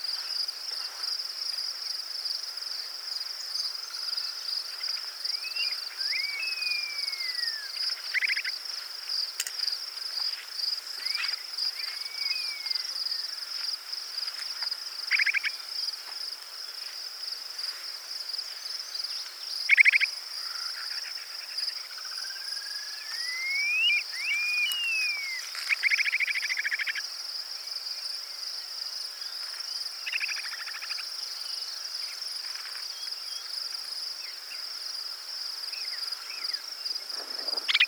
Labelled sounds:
Upland Sandpiper (Bartramia longicauda)